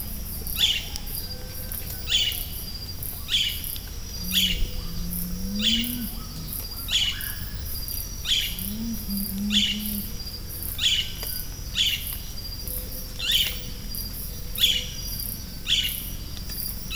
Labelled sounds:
Crestless Curassow (Mitu tomentosum)
- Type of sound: song